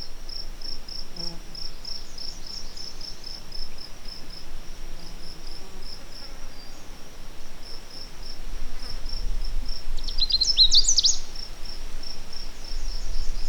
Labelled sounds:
Canada Warbler (Cardellina canadensis)
- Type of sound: song